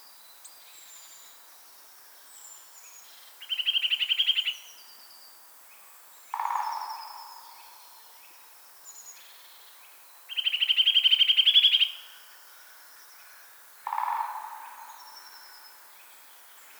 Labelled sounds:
Eurasian Nuthatch (Sitta europaea)
- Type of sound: song